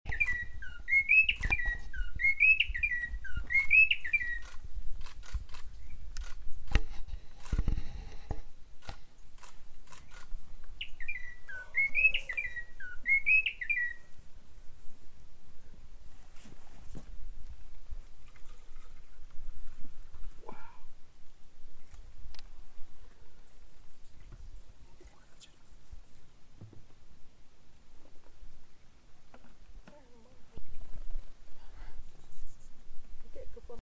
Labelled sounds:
Munchique Wood Wren (Henicorhina negreti)
- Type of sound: call, song
- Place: Pueblo Rico, Risaralda, Colombia
- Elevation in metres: 2000
- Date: 2017-01-27 07:00